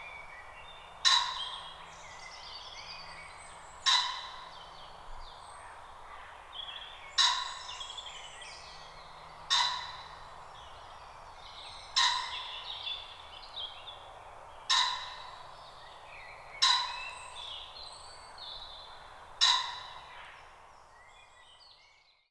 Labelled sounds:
Common Pheasant (Phasianus colchicus)
- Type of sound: call